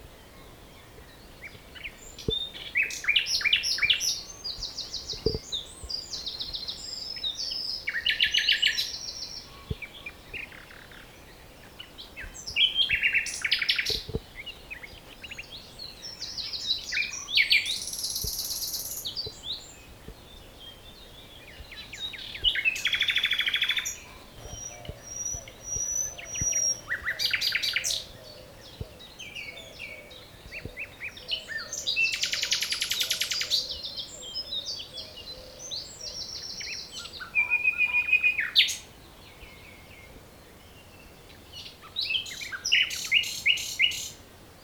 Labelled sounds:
Common Nightingale (Luscinia megarhynchos)
- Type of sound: song
- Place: Sentier du littoral par le Crotoy (near Le Crotoy), Somme, Hauts-de-France, France
- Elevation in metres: 10
- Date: 2023-05-19 06:56
- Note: Normalized at -3 dB SNR(ISO/ITU) of -41.62 dB